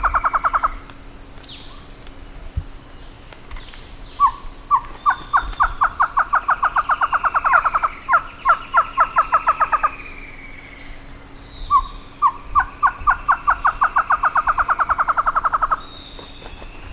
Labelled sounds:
Castelnau's Antshrike (Thamnophilus cryptoleucus)
- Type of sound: song